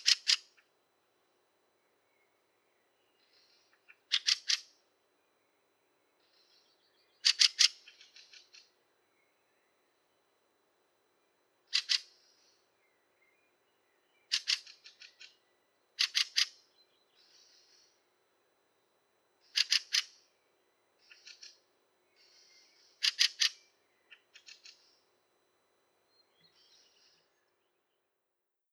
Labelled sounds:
Fieldfare (Turdus pilaris)
- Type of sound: call